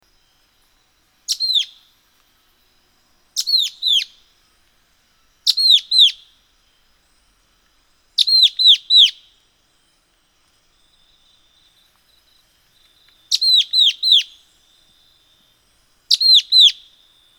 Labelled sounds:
Spot-winged Antbird (Myrmelastes leucostigma)
- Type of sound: call
- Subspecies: subplumbeus
- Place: Mirador de Lumbaqui, Sucumbios, Ecuador
- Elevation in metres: 820
- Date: 2011-07-26 07:00
- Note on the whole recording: calls from a male bird in response to playback